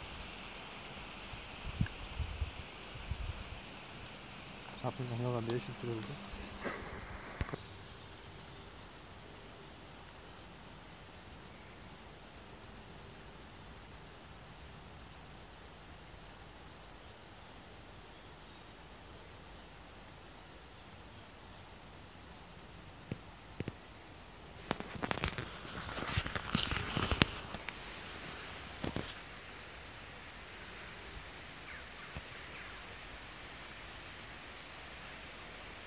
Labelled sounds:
River Warbler (Locustella fluviatilis)
- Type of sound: song